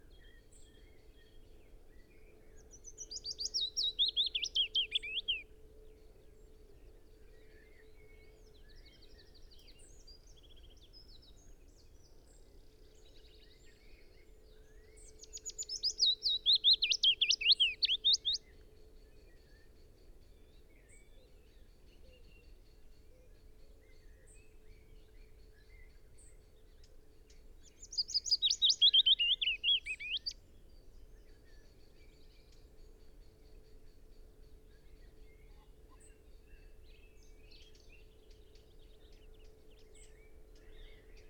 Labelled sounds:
Willow Warbler (Phylloscopus trochilus)
- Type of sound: song
- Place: Ryedale District (near West Lutton), North Yorkshire, England, United Kingdom
- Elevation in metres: 100
- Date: 2017-05-02 07:16